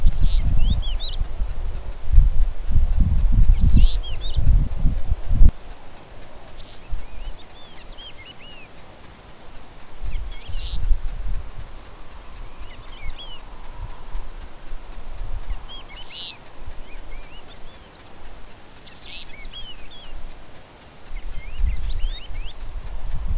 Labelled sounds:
Corn Bunting (Emberiza calandra)
- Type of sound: call
- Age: adult
- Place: Valle de Lecrín (near Padul), Granada, Andalucía, Spain
- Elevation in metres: 950
- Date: 2021-06-06 08:30